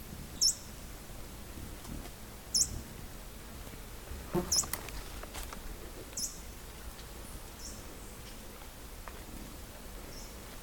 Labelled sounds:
Planalto Hermit (Phaethornis pretrei)
- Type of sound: flight call
- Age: adult
- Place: Porto Franco, Maranhão Ecopousada Brasil, Brazil
- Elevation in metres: 280
- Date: 2023-07-13 9:09
- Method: in the hand